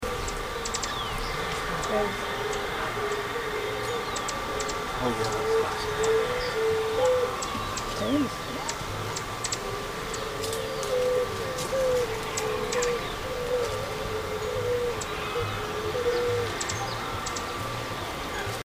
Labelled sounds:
Peruvian Sheartail (Thaumastura cora)
- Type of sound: call
- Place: Jardin de los Picaflores, Azapa, Chile
- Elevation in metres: 300
- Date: 2009-12-19 17:00